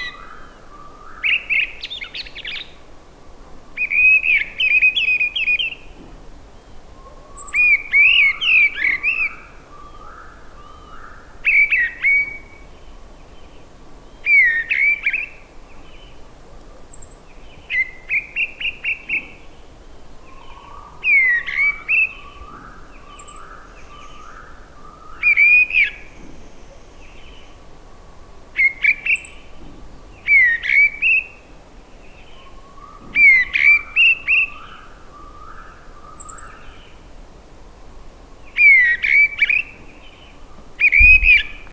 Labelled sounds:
Grey-winged Blackbird (Turdus boulboul)
- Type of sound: song